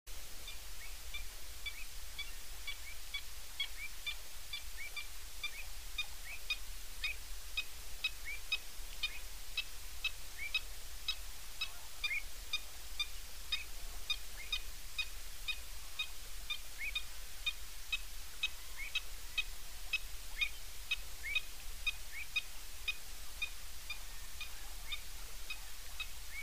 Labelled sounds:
Black-winged Stilt (Himantopus himantopus)
- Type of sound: call
- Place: salinas de bonanza, sanlúcar de barrameda, cádiz, andalucía, Spain
- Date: 2016-08-07